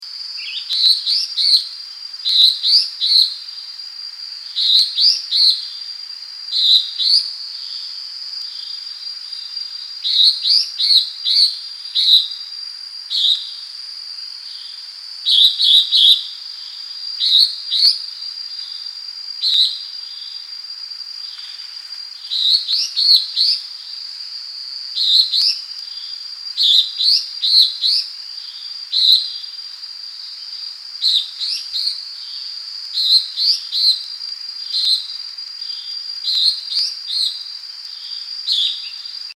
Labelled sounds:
Yellow-bellied Bulbul (Alophoixus phaeocephalus)
- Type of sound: call
- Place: Ban Bang Thieo, Khao Nor Chuchi, Krabi, Thailand
- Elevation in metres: 80
- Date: 2002-04-10